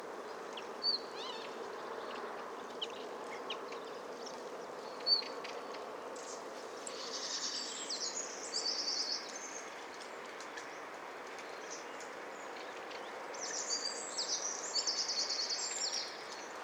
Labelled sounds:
Common Chiffchaff (Phylloscopus collybita)
- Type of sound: call
- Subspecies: tristis
- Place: Herblay, Val-d'Oise, Île-de-France, France
- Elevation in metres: 20
- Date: 2020-11-28 08:00